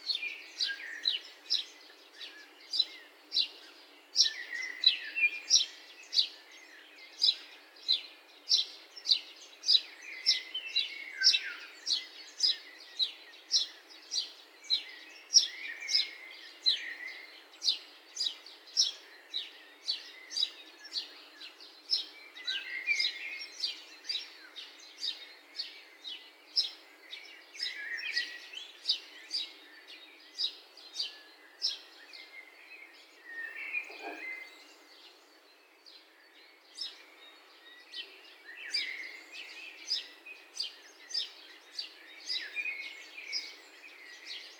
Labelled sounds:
House Sparrow (Passer domesticus)